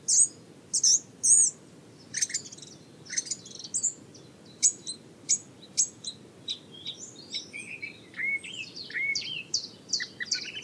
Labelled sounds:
Song Thrush (Turdus philomelos)
- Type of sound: song